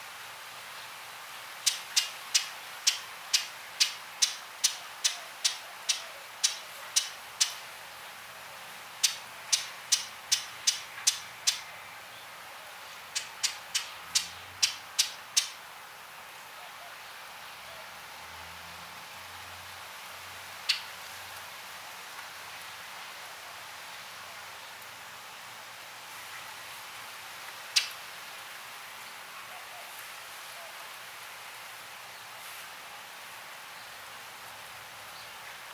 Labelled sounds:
Cactus Wren (Campylorhynchus brunneicapillus)
- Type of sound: call